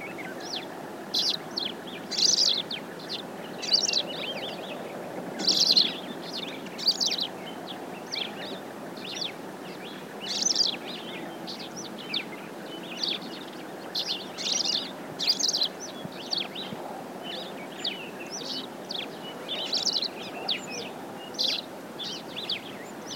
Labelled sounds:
Yellow Canary (Crithagra flaviventris)
- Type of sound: song